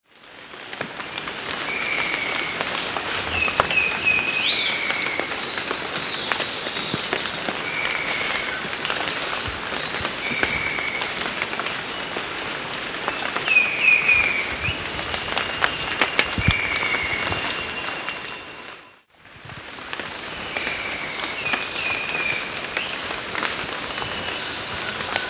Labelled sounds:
Black-and-white Becard (Pachyramphus albogriseus)
- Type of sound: song
- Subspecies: albogriseus
- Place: Napo: 3 km NW Guagua Sumaco, Ecuador
- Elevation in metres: 1260
- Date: 2002-03-19 08:30